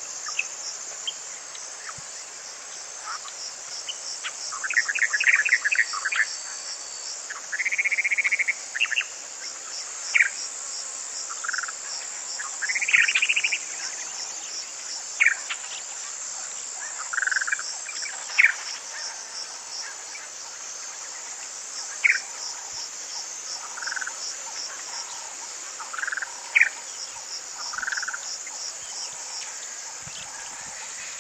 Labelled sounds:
Greater Swamp Warbler (Acrocephalus rufescens)
- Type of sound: song